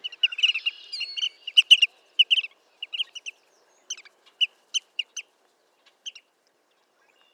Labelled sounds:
Lesser Yellowlegs (Tringa flavipes)
- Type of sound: call
- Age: adult
- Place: Tawas Point State Park (near East Tawas), Iosco County, Michigan, United States
- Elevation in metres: 180
- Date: 2023-05-18 11:22
- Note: calls from a flock of five in flight; migrants here